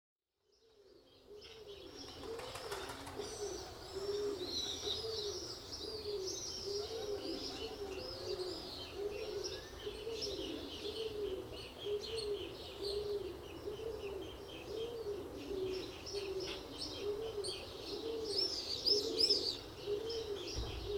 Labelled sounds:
Pallid Swift (Apus pallidus)
- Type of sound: call, duet
- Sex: female, male
- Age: adult
- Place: Córdoba, Córdoba, Andalucía, Spain
- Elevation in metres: 130
- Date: 2021-05-10
- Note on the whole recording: esta colonia de vencejo pálido alojada en una grieta del contrafuerte de la vetusta iglesia de Santa Marina es, sin duda alguna, la más estética de córdoba. En la fisura conviven varias clases de murciélago que se llegan a oír en alguna de las grabaciones junto a la ya mencionada especie de ave, siendo capaces de compartir el espacio en relativa armonía. grabaciones hechas al amanecer cuando se producen los relevos de las parejas en sus nidos. aunque se ha intentado ecualizar y filtrar ha sido imposible eliminar todas las impurezas ya que es una grabación urbana